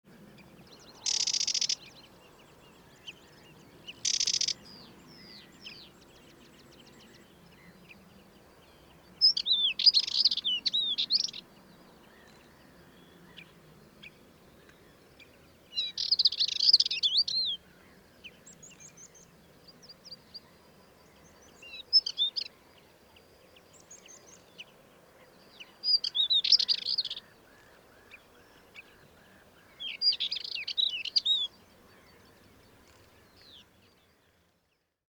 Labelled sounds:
Spectacled Warbler (Curruca conspicillata)
- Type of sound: call, song
- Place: Burnham-Overy-Staithe, Norfolk, United Kingdom
- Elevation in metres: 0
- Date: 2014-06-04 06:49